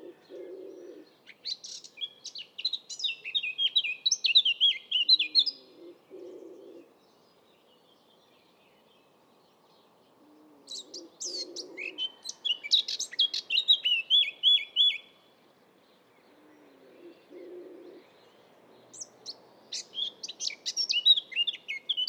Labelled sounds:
Eurasian Blackcap (Sylvia atricapilla)
- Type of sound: song